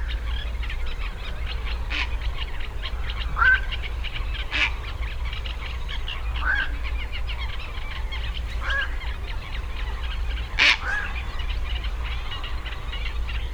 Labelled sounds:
Purple Heron (Ardea purpurea)
- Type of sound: flight call
- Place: Mas d'Agon, Camargue, France
- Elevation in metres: 0
- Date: 2023-07-14 18:30